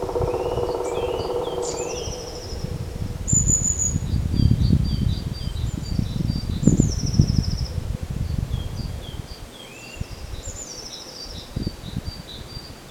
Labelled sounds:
Black Woodpecker (Dryocopus martius)